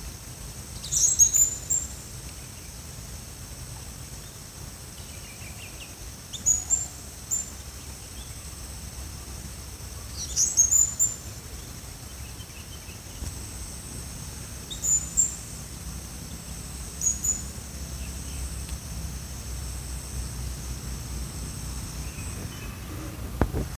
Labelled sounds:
Vernal Hanging Parrot (Loriculus vernalis)